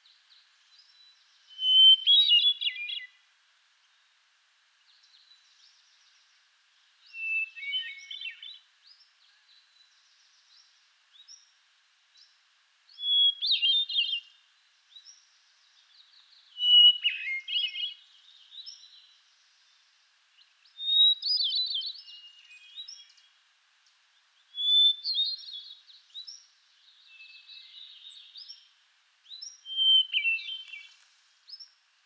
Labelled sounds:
Hermit Thrush (Catharus guttatus)
- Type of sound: song